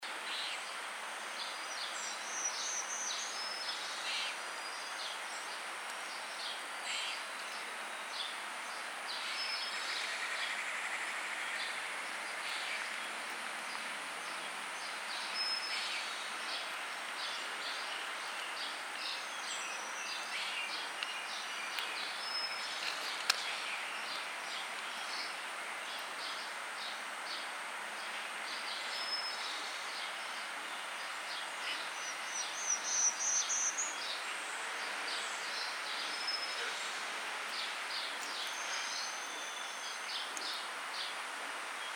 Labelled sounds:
Prairie Warbler (Setophaga discolor)
- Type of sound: song
- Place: Baton Rouge, East B. R. Parish, LA, United States
- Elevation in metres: 10
- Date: 2012-03-30 11:05
- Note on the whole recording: Natural song from the same individual as in XC97948. Note this is a different song type (sound somewhat more like D. caerulescens)